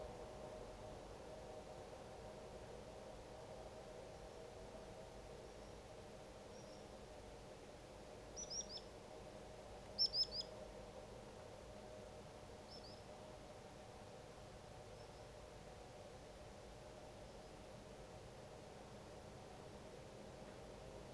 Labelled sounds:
Common Sandpiper (Actitis hypoleucos)
- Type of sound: nocturnal flight call
- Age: adult
- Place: Great Britain (near Ashton-in-Makerfield), Greater Manchester, England, United Kingdom
- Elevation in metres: 50
- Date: 2021-04-22 02:43
- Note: recorded on unattended Olympus LS-P4 in suburban garden